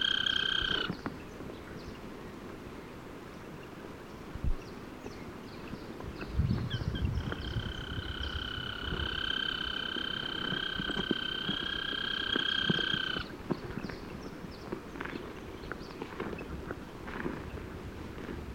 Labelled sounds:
Paramo Tapaculo (Scytalopus opacus)
- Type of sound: song